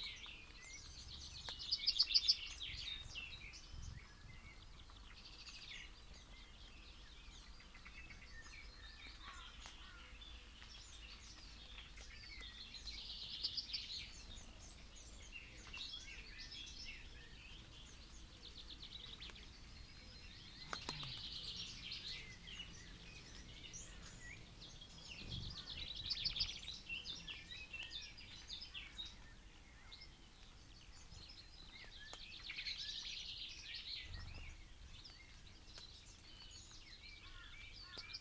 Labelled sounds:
Yellowhammer (Emberiza citrinella)
- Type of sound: song